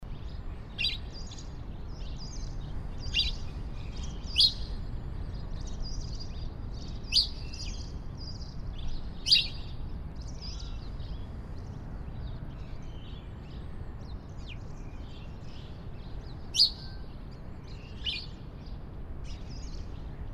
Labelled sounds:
House Sparrow (Passer domesticus)
- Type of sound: call
- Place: Paternoster, South Africa
- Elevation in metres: 100
- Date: 2011-05-01 07:00